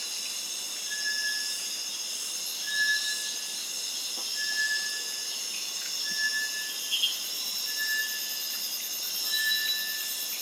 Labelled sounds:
Bartlett's Tinamou (Crypturellus bartletti)
- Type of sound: song